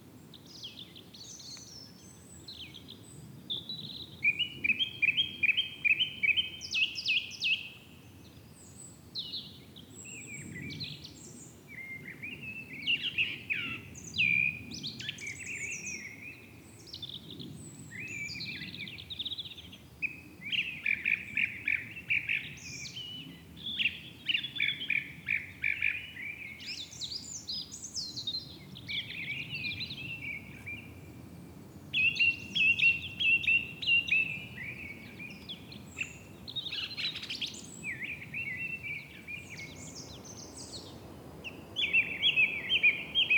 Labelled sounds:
Song Thrush (Turdus philomelos)
- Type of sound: song